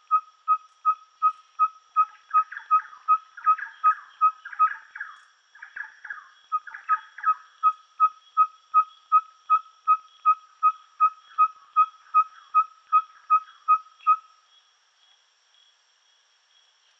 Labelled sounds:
Ferruginous Pygmy Owl (Glaucidium brasilianum)
- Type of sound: song